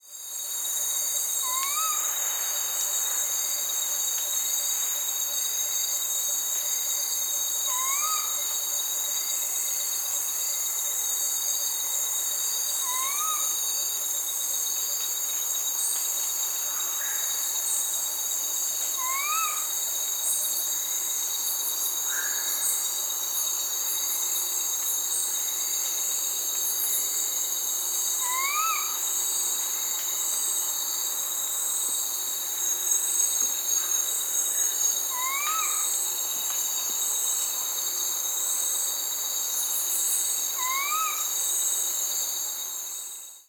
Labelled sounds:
Gould's Frogmouth (Batrachostomus stellatus)
- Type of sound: subsong
- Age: adult
- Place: Jenut Muda, Taman Negara Pahang, Malaysia
- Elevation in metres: 80
- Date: 2023-08-28 19:30